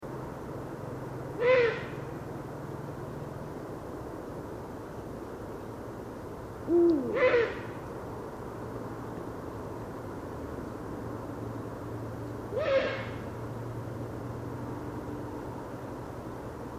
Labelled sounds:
Eurasian Eagle-Owl (Bubo bubo)
- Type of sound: call, song
- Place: Karlsborg, Västergötland, Sweden
- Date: 2009-03-09 18:15
- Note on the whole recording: Song of male and female answer. Terrible roadnoice in background